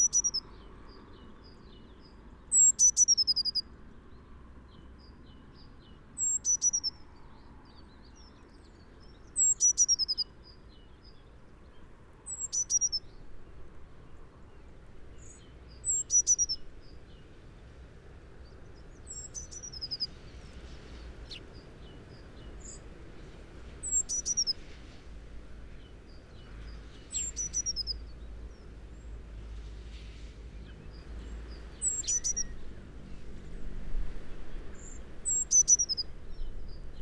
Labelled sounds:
Eurasian Blue Tit (Cyanistes caeruleus)
- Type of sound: call
- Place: Ryedale District (near Helperthorpe), North Yorkshire, England, United Kingdom
- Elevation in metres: 80
- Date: 2018-02-20 07:24
- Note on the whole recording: Blue tit call ... song ... not filtered ... parabolic ... background noise